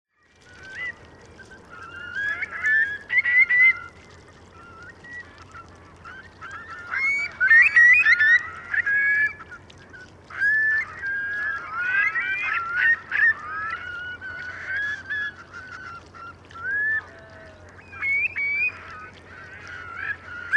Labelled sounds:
Eurasian Curlew (Numenius arquata)
- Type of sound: call
- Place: Uitkerkse polders, West-Vlaanderen, Belgium
- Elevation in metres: 0
- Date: 2020-09-10 07:00